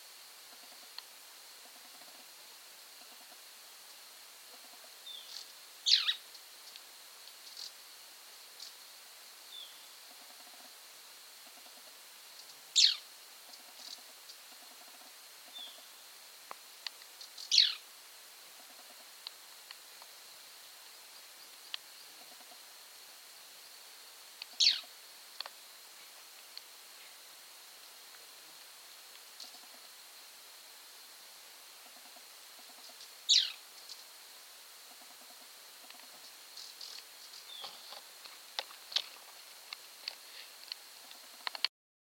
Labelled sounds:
White-bearded Manakin (Manacus manacus)
- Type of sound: song